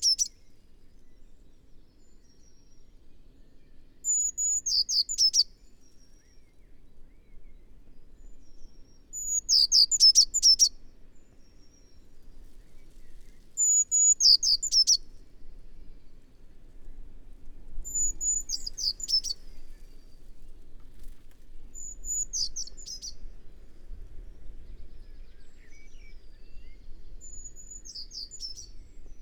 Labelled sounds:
Eurasian Blue Tit (Cyanistes caeruleus)
- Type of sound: call